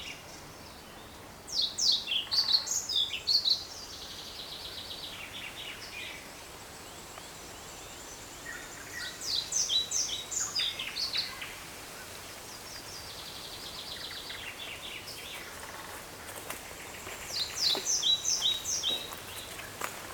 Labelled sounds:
European Pied Flycatcher (Ficedula hypoleuca)
- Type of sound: song